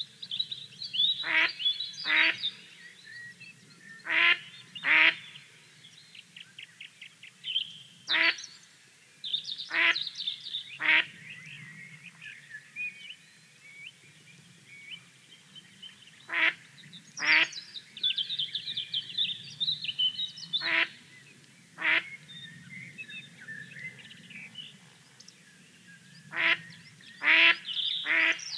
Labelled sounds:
Mallard (Anas platyrhynchos)
- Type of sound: call